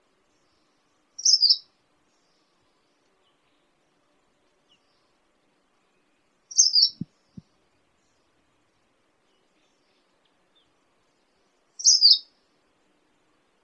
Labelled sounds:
Davison's Leaf Warbler (Phylloscopus intensior)